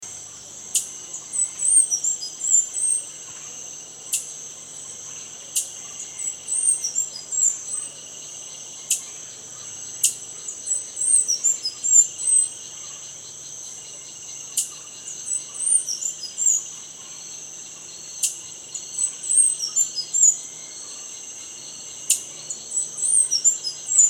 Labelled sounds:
Orange-billed Sparrow (Arremon aurantiirostris)
- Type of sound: call, song
- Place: La Selva biological station, Heredia, Costa Rica
- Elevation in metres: 60
- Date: 2019-01-31